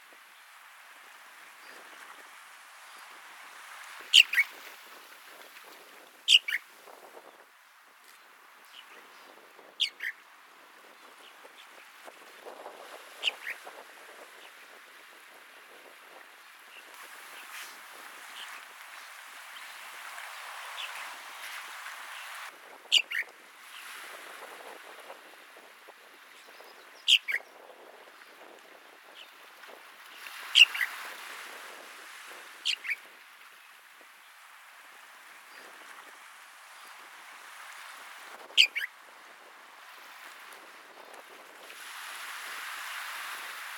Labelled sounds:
Espanola Mockingbird (Mimus macdonaldi)
- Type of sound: call
- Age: adult
- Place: Isla Santa María (Floreana) (Cab. en Pto. Velasco Ibarra), San Cristobal, Islas Galápagos, Ecuador
- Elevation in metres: 30
- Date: 2023-06-24 07:00
- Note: Calls of single individual of Espanola Mockingbird from nearby bushes. Nota bene: google map does not seem to identify correctly some Galapagos islands. For my entries, I have identified the island on the map, but google map sometimes notes a different island location and island name for Xeno-Canto display